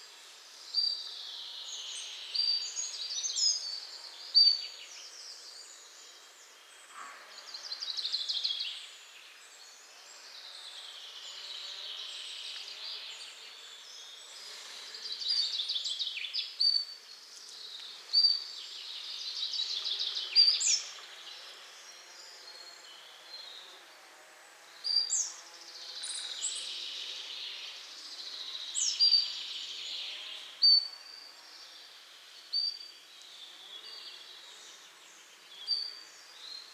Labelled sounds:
Coal Tit (Periparus ater)